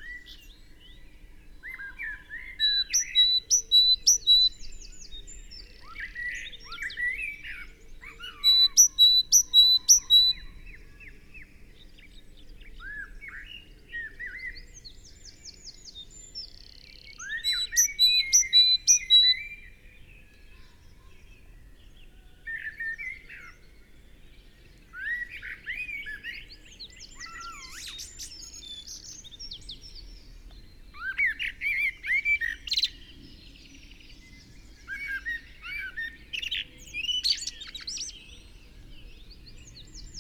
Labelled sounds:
Great Tit (Parus major)
- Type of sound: song